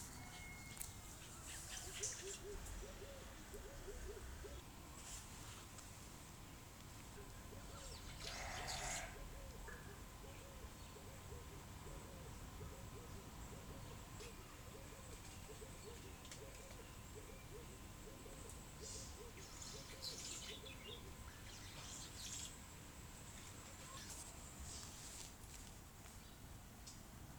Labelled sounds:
Compact Weaver (Ploceus superciliosus)